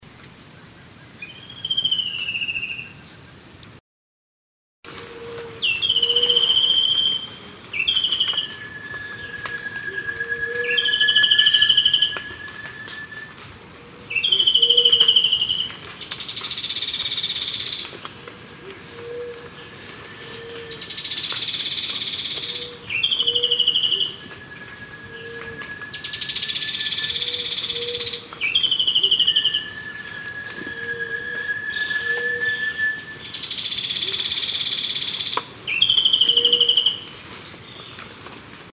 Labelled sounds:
Trilling Gnatwren (Ramphocaenus melanurus)
- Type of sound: song
- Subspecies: rufiventris
- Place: Los Ríos: 'Río Palenque Science Center', Ecuador
- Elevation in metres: 300
- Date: 1992-09-18